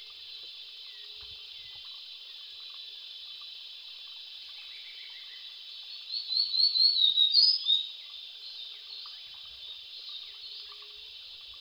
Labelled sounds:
Fan-tailed Warbler (Basileuterus lachrymosus)
- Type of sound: song